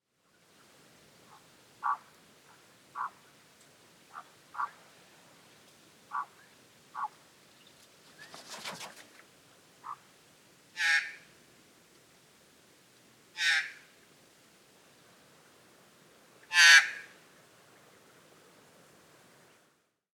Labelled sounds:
Australian Magpie (Gymnorhina tibicen)
- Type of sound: call
- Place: Mount Moffatt, Maranoa Regional, Queensland, Australia
- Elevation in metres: 650
- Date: 2018-08-22 08:30